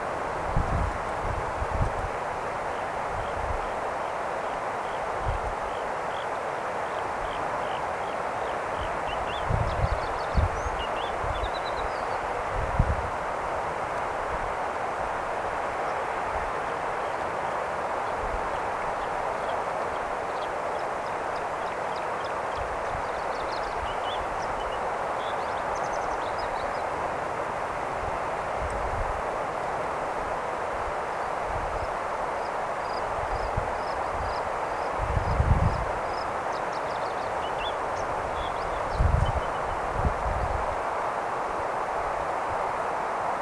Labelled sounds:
Bluethroat (Luscinia svecica)
- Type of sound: song